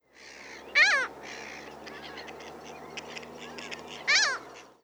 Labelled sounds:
Mediterranean Gull (Ichthyaetus melanocephalus)
- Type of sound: call
- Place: Arrondissement des Sables-d'Olonne (near La Barre-de-Monts), Vendée, Pays de la Loire, Coëf Gobin, France
- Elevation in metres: 0
- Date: 2022-04-22 21:03